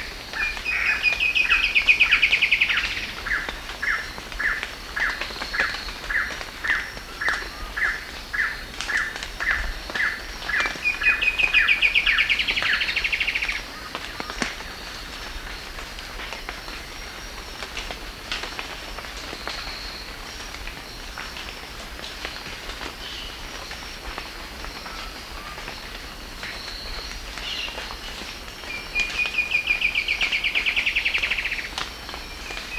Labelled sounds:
Pygmy Antwren (Myrmotherula brachyura)
- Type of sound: song